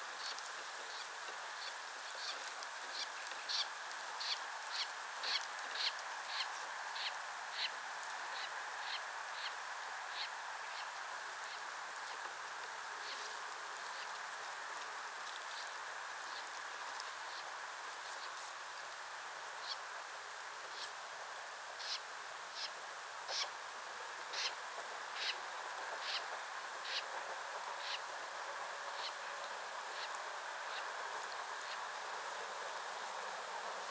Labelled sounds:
Common Snipe (Gallinago gallinago)
- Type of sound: nocturnal flight call
- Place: Gif-sur-Yvette, Essonne, Île-de-France, France
- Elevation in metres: 70
- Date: 2021-01-04 18:00